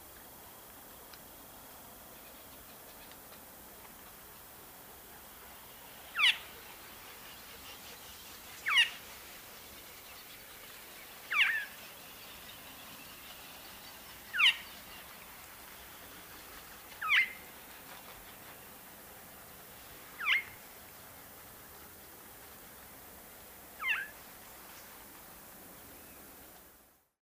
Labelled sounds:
Long-billed Thrasher (Toxostoma longirostre)
- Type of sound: call